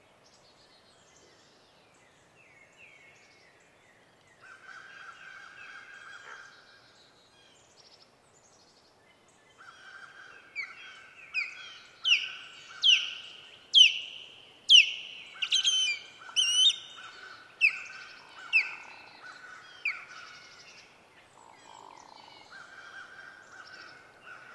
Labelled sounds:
Western Osprey (Pandion haliaetus)
- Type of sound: call
- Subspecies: carolinensis
- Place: Skidaway Island, Chatham County, GA USA, United States
- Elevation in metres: 6
- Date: 2014-03-01 19:30